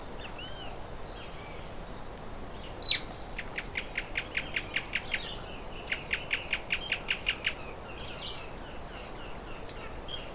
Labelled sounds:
Serra Antwren (Formicivora serrana)
- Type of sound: song
- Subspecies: littoralis
- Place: Arraial do Cabo, Rio de Janeiro, Brazil
- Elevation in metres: 0
- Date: 2004-07-27 09:15
- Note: ID certainty 100%. (Archiv. tape 325 side A track 10 seq. A)